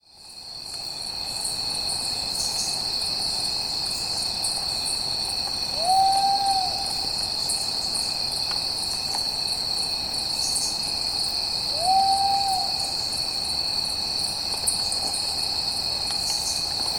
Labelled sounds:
Mottled Owl (Strix virgata)
- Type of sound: call, song
- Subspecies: borelliana
- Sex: female, male
- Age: adult
- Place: Ruta Nacional 101, Parque Nacional Iguazú, Misiones, Argentina
- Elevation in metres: 220
- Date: 2017-12-18 01:00
- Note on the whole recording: Dos individuos vocalizando en borde de selva